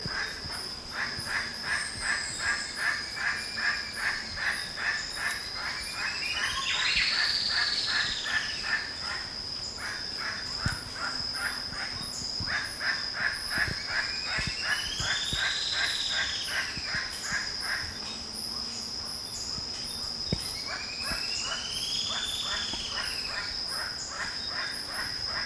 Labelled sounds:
Olivaceous Woodcreeper (Sittasomus griseicapillus)
- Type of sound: song
- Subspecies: griseus
- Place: Rancho Grande area, Aragua, Venezuela
- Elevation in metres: 1200
- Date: 1993-02-06
- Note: ID certainty 100%. (Archiv. tape 3 side A track 45 seq. A)